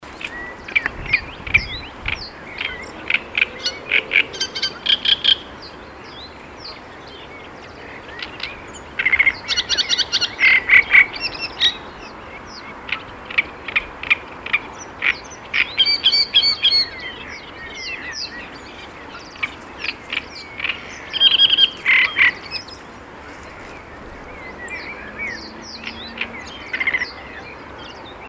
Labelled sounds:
Great Reed Warbler (Acrocephalus arundinaceus)
- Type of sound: song
- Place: Dewsbury sewage works, West Yorkshire, England, United Kingdom
- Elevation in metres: 40
- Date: 2019-05-23 20:00